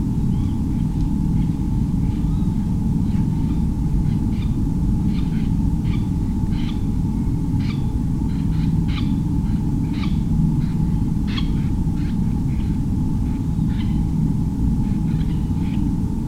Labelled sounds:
Common Snipe (Gallinago gallinago)
- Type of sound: NFC, flight call
- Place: Plévin, Côtes-d'Armor, Bretagne, France
- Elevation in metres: 278
- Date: 2018-12-28 07:00